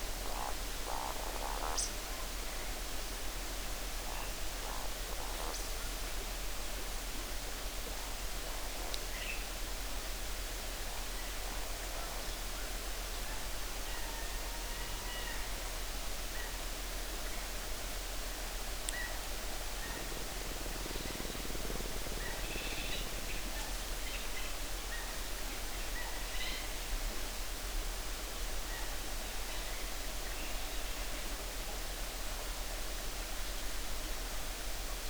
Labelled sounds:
Eurasian Woodcock (Scolopax rusticola)